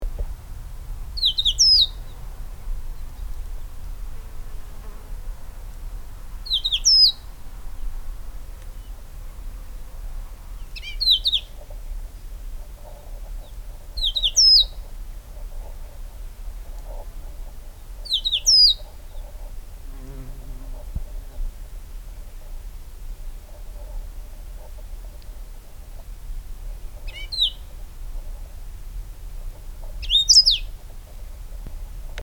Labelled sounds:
Yellow-fronted Canary (Crithagra mozambica)
- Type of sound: song
- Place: Upper Waiakea Forest Reserve (near Hilo), Hawaii County, Hawaii, United States
- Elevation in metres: 1600
- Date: 2014-08-10 09:00